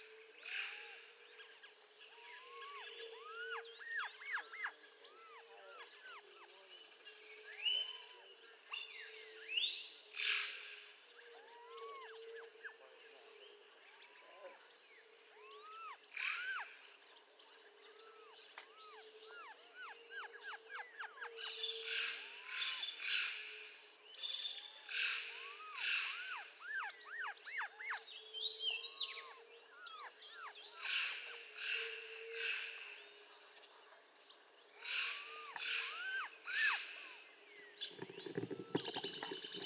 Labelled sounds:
Citreoline Trogon (Trogon citreolus)
- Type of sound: song